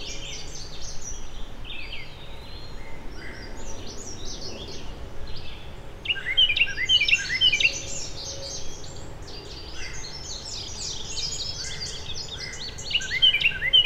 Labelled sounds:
Carolina Wren (Thryothorus ludovicianus)
- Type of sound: song